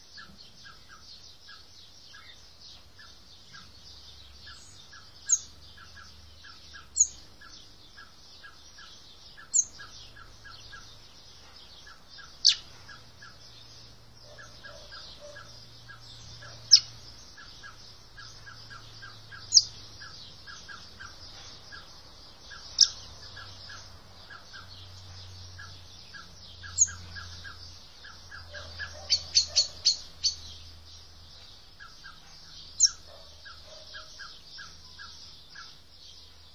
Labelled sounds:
Common Blackbird (Turdus merula)
- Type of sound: alarm call, begging call
- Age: juvenile
- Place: Coria del Río, Sevilla, Andalucía, Spain
- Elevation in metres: 20
- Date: 2015-06-04 13:00
- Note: [set] The fledgling was silent until a special high-pitched was made by one parent. [A set of recordings of a fledgling blackbird making begging calls, and the female -sometimes the male too - were in the surrondings making soft alarm calls. There was a close communication in the family. Sometimes the chick was silent for a long period of time, until one of the parents make one low but very high-pitched call]